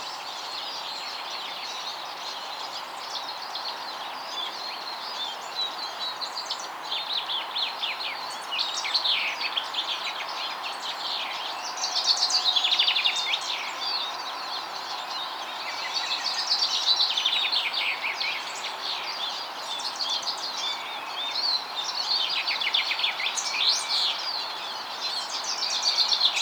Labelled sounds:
Common Chaffinch (Fringilla coelebs)
- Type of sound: song, subsong
- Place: Gemeinde Schlins (near Schlins), Feldkirch, Vorarlberg, Austria
- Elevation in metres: 550
- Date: 2021-02-18 07:50